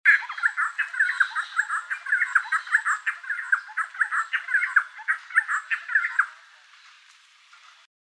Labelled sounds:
Giant Wren (Campylorhynchus chiapensis)
- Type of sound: song
- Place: above Mapastepec, Chiapas, Mexico
- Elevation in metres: 100
- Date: 2015-03-29 11:24
- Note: delayed response to playback, fragment, already heavily filtered